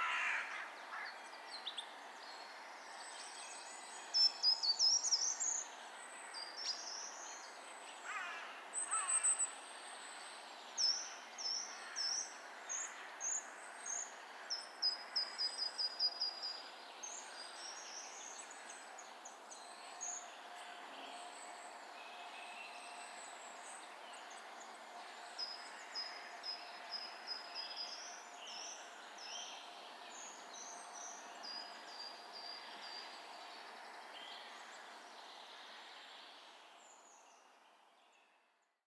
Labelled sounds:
Short-toed Treecreeper (Certhia brachydactyla)